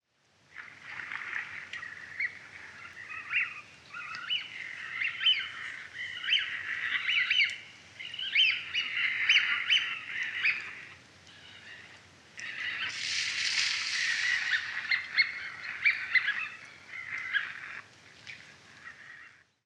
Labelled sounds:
Eurasian Wigeon (Mareca penelope)
- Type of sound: call, duet
- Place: Fårskäret, Nordmaling Municipality, Västerbottens län, Sweden
- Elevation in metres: 0
- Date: 2023-05-04 08:00